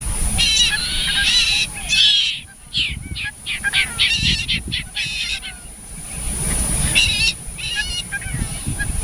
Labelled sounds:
Chimango Caracara (Milvago chimango)
- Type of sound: call
- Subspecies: chimango
- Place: Wetland Batuco, Batuco, Región Metropolitana, Chile
- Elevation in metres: 500
- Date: 2007-04-26 08:35